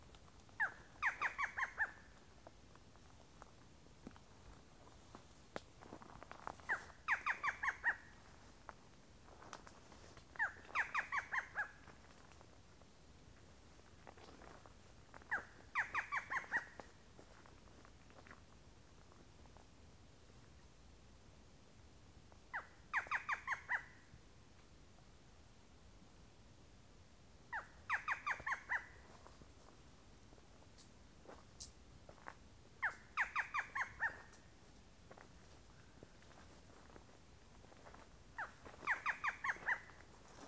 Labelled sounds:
Barred Forest Falcon (Micrastur ruficollis)
- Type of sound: song
- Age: adult
- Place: Parque Estadual de Terra Ronca, Brazil
- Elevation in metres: 650
- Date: 2023-05-12 07:30